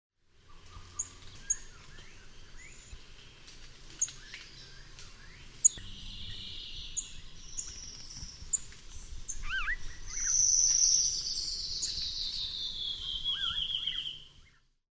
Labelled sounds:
Nuthatch Vanga (Hypositta corallirostris)
- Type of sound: call
- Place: Ranomafana National Park, Fianarantsoa, Madagascar
- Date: 2012-10-20 09:00